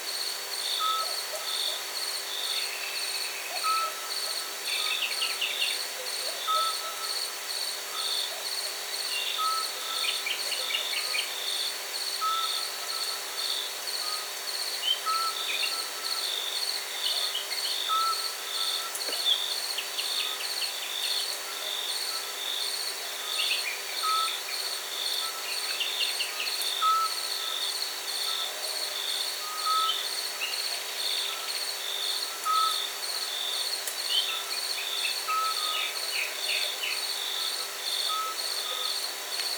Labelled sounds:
Eurasian Scops Owl (Otus scops)
- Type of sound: song